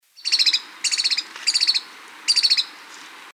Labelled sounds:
Fork-tailed Tody-Tyrant (Hemitriccus furcatus)
- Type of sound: song
- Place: Boa Nova wet forest, Bahia, Brazil
- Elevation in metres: 800
- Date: 1999-05-11 12:15